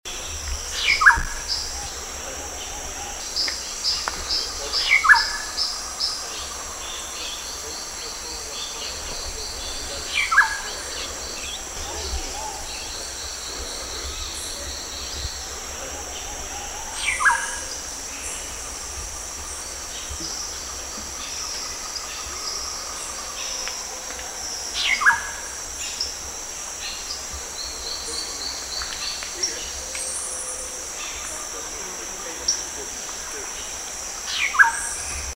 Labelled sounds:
Scarlet-rumped Cacique (Cacicus microrhynchus)
- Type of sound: call
- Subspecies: microrhynchus
- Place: Las Esquinas Rainforest Lodge, Puntarenas, Costa Rica
- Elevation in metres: 100
- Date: 2012-07-03